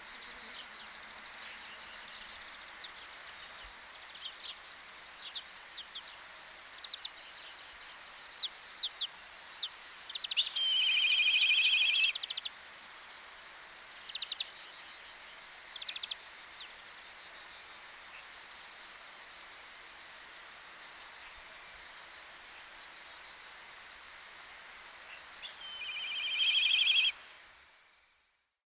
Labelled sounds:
Black Kite (Milvus migrans)
- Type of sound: call